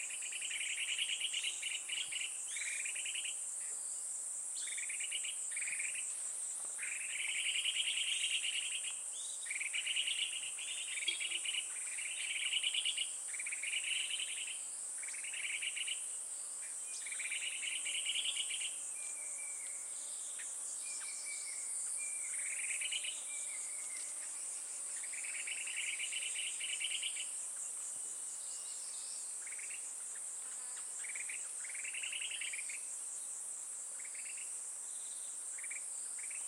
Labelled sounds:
Crested Finchbill (Spizixos canifrons)
- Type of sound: call
- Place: Doi Lang, near Upper Army Checkpoint, Thailand
- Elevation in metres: 2000
- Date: 2020-01-29 10:30